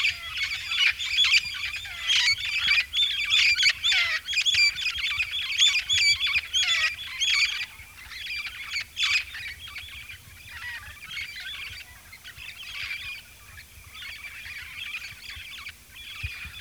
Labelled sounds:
Red-lored Amazon (Amazona autumnalis)
- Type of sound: call